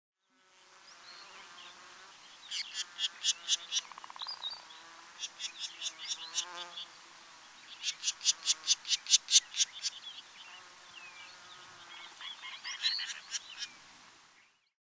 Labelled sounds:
Desert Cisticola (Cisticola aridulus)
- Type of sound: call
- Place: Minyanya plain, North-western province, Zambia
- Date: 2019-09-25 05:45